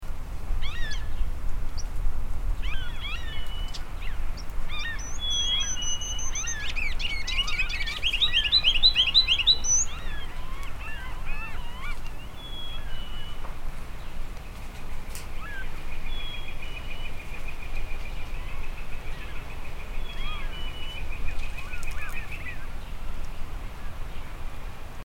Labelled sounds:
Franklin's Gull (Leucophaeus pipixcan)
- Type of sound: call
- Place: North Saskatchewan River east bank, Saskatoon, SK, Canada
- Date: 2013-05-08 12:15